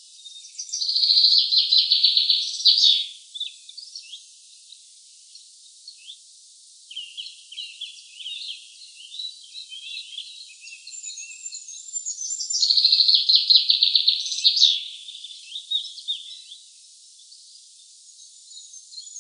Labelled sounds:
Goldcrest (Regulus regulus)
- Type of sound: song